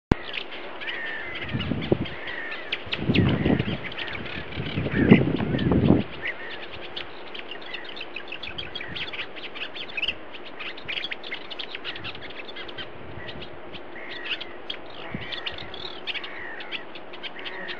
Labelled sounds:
Paddyfield Warbler (Acrocephalus agricola)
- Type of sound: song
- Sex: male
- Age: adult
- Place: Novocheboksarsk, Gorod Novocheboksarsk, Chuvashia Republic, Russian Federation
- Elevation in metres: 60
- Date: 2007-05-15 09:00
- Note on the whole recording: In reed beds